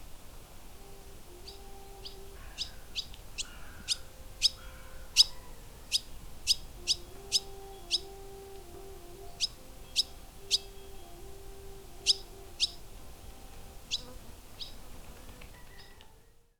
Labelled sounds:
Barn Swallow (Hirundo rustica)
- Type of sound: flight call
- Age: adult, juvenile
- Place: Arrondissement de Pau (near Arbus), Pyrénées-Atlantiques, Nouvelle-Aquitaine, France
- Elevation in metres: 200
- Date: 2023-08-01 19:00